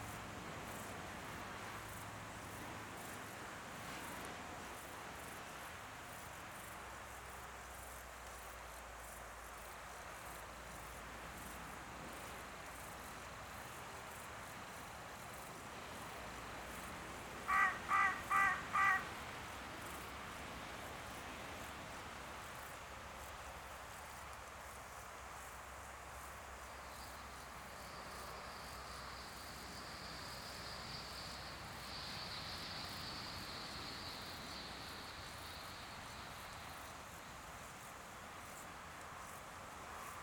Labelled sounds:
Carrion Crow (Corvus corone)
- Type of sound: call